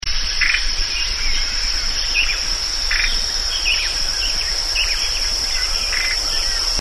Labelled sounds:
Ochre-faced Tody-Flycatcher (Poecilotriccus plumbeiceps)
- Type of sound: call
- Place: Fazenda Capricornio, Ubatuba, Brazil
- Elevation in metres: 100
- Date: 1998-12-18 16:26
- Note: original time gap between calls was 25s